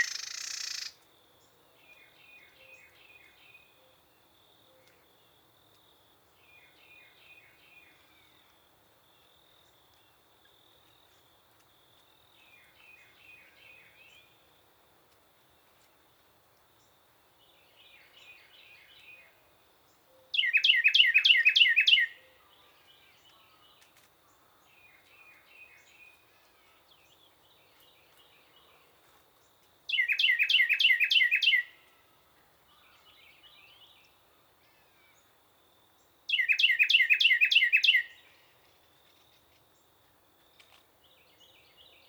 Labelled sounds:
Carolina Wren (Thryothorus ludovicianus)
- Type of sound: call